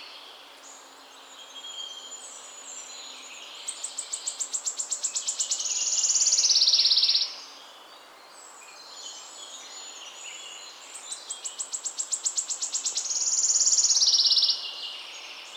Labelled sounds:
Wood Warbler (Phylloscopus sibilatrix)
- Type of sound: song